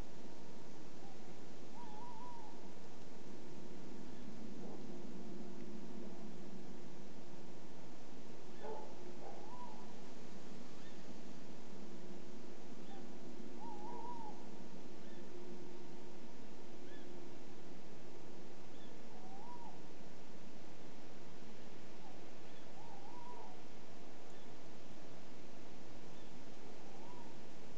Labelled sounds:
Tawny Owl (Strix aluco)